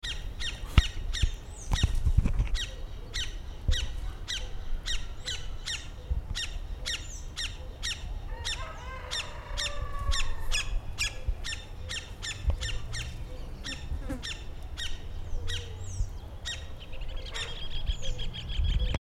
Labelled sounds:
Campo Flicker (Colaptes campestris)
- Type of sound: alarm call
- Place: Iporá, State of Goiás, Brazil
- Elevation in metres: 600
- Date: 2014-09-15 07:52
- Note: The specimen was recorded at Nascente Grota Seca municipal park